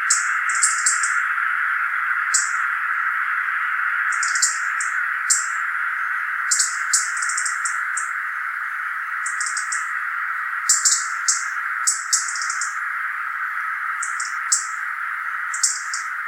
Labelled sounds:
European Robin (Erithacus rubecula)
- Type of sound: call